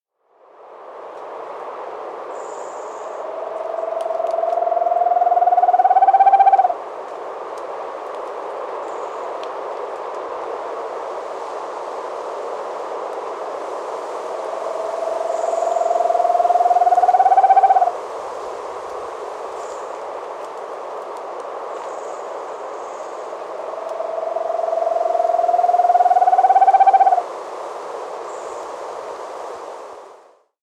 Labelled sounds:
Undulated Antpitta (Grallaria squamigera)
- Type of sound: song
- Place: Podocarpus Cajanuma, Loja, Ecuador
- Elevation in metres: 2500
- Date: 1993-12-26
- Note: ID certainty 100%. (Archiv. tape 23 side B track 54 seq. B)